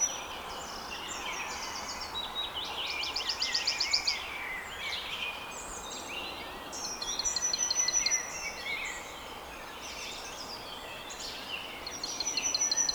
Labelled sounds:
Yellowhammer (Emberiza citrinella)
- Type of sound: song